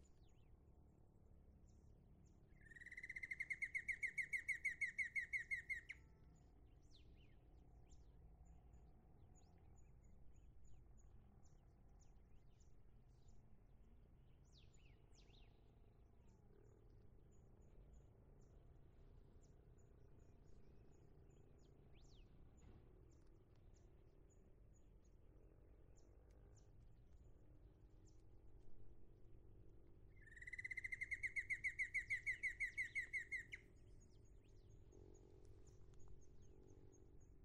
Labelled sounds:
Giant Antshrike (Batara cinerea)
- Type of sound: song